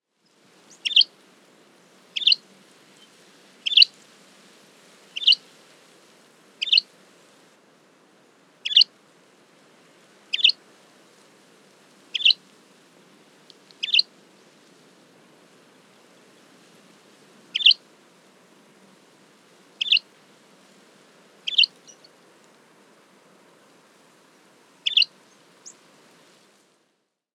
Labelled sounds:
Western Spinebill (Acanthorhynchus superciliosus)
- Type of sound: call
- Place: Arpenteur Nature Reserve, Cheynes Beach, Western Australia, Australia
- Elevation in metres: 30
- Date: 2017-07-27 07:30